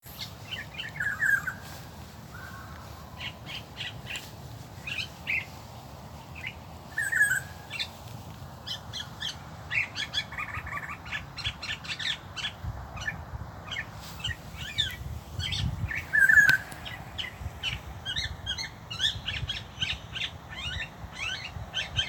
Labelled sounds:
Olive-backed Oriole (Oriolus sagittatus)
- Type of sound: song
- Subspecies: sagittatus
- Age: adult
- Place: Aspley, Brisbane City, Queensland, Australia
- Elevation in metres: 30
- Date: 2020-06-29 09:24